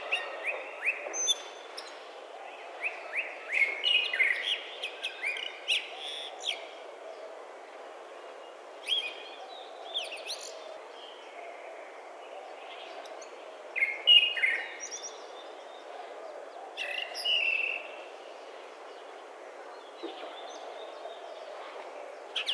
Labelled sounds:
Chinese Blackbird (Turdus mandarinus)